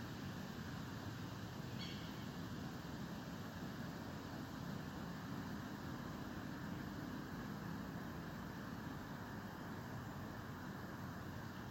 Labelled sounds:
Tawny Owl (Strix aluco)
- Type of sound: call